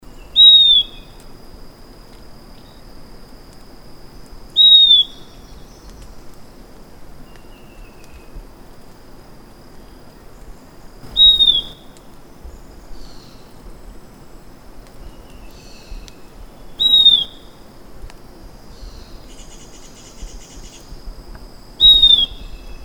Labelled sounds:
Long-billed Wren-Babbler (Napothera malacoptila)
- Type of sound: song
- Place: Deothang, Samdrup Jongkhar, Bhutan
- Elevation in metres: 1200
- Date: 2019-04-19 09:00